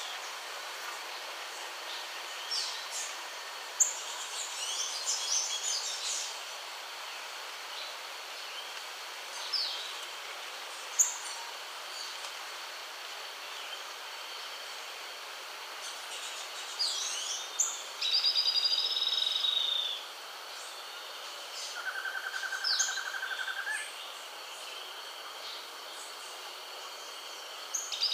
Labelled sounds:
Southern Beardless Tyrannulet (Camptostoma obsoletum)
- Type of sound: song